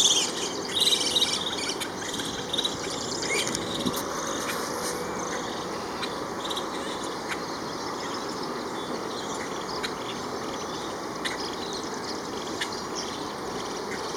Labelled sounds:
Yellow-headed Blackbird (Xanthocephalus xanthocephalus)
- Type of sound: begging call